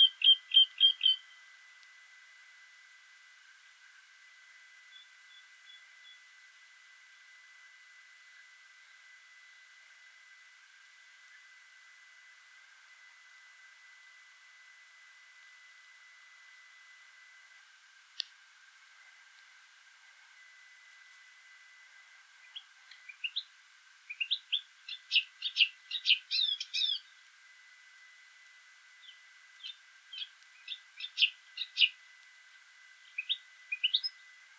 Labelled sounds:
Marsh Warbler (Acrocephalus palustris)
- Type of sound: song